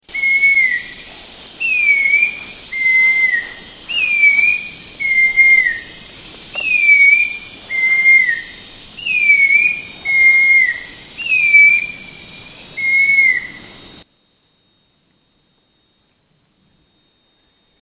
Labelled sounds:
Falcated Wren-Babbler (Ptilocichla falcata)
- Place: Puerto Princesa Subterranean NP, Sabang, Palawan, Philippines
- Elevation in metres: 5
- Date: 2009-04-25 11:00